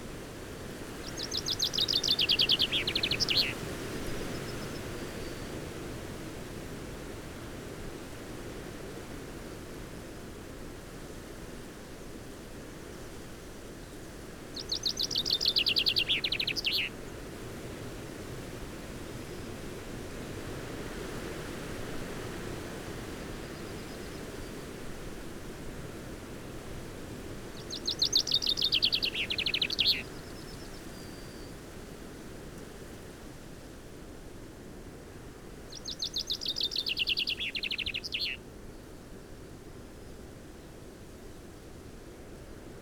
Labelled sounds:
Common Chaffinch (Fringilla coelebs)
- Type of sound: song